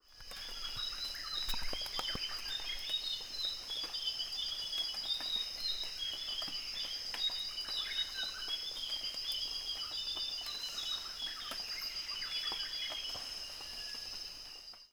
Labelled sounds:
Forest Robin (Stiphrornis erythrothorax)
- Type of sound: song
- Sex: male
- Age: adult
- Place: Ouesso, Sangha, Congo (Brazzaville)
- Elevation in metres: 500
- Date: 2019-11-12 06:14